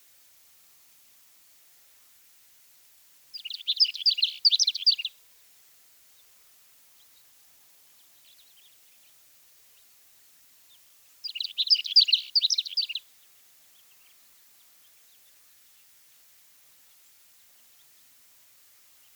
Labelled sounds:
Bell's Sparrow (Artemisiospiza belli)
- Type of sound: song